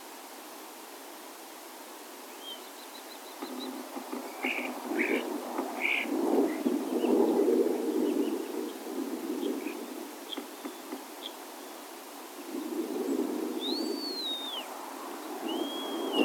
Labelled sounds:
Common Starling (Sturnus vulgaris)